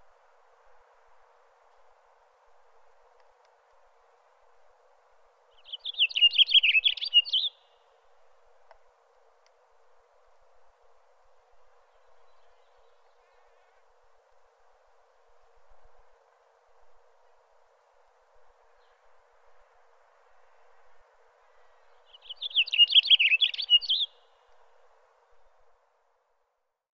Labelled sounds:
Cassin's Finch (Haemorhous cassinii)
- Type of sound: song